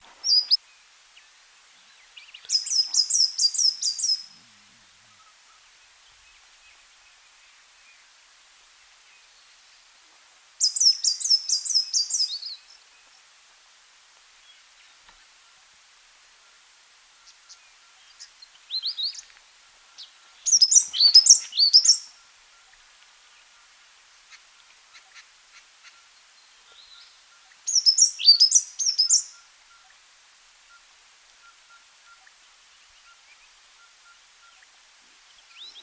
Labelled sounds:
Mistletoebird (Dicaeum hirundinaceum)
- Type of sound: call
- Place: Mount Hope, Cobar Shire Council, New South Wales, Australia
- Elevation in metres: 140
- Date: 2016-09-07 08:30
- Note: Just want to confirm that I have Mistletoebird and/or Weebill. I'd marked down Mistletoebird against the recording when made and do recall seeing and photographing a male Mistletoebird at the time but listening back the second part of the recording is definitely Weebill. Any thoughts? Do I have two birds or just Weebill?